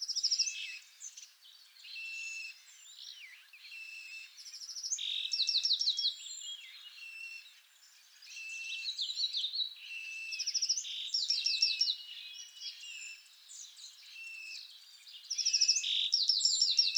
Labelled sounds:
Hepatic Tanager (Piranga hepatica)
- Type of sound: begging call